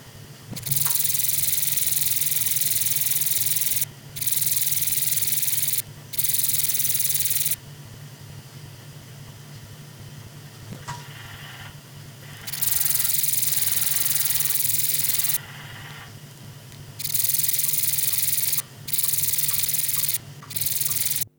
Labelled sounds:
Gavrogo Bush-cricket (Rhacocleis crypta)
- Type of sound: calling song
- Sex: male
- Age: adult
- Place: Arta, Mt. Gavrogo (21° 15' E, 39° 13' N), elev. 1600-1800 m, coll. K.-G. Heller, M. Heller, M. Volleth, location: loc_HEL03022, Greece
- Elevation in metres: 1600
- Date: 2003-09-04
- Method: studio recording
- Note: original filename: PTCR0308.wav